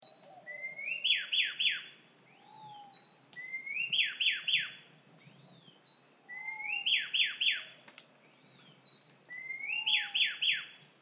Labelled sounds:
Coraya Wren (Pheugopedius coraya)
- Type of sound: song
- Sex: male
- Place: Ilhas Lago Balbina, Brazil
- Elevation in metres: 40
- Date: 2014-05-05 08:00